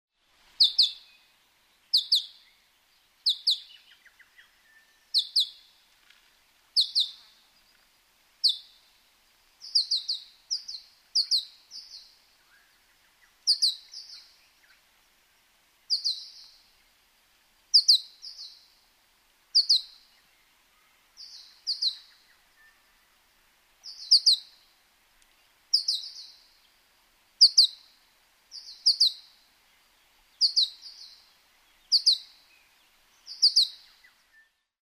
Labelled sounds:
New Holland Honeyeater (Phylidonyris novaehollandiae)
- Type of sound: call
- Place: Missionary Road, North Bruny, Tasmania, Australia
- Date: 2023-10-30 12:00